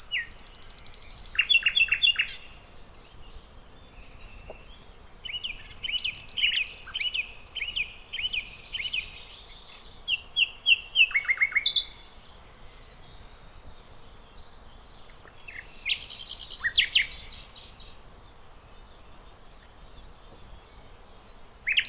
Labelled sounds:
Common Nightingale (Luscinia megarhynchos)
- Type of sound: song